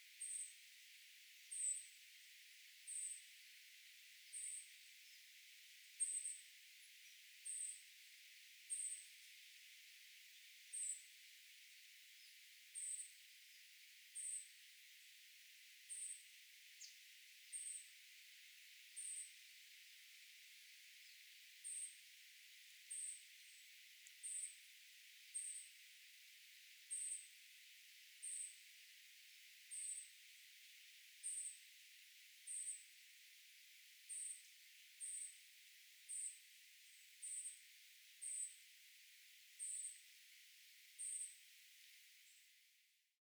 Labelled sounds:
Ferruginous Flycatcher (Muscicapa ferruginea)
- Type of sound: call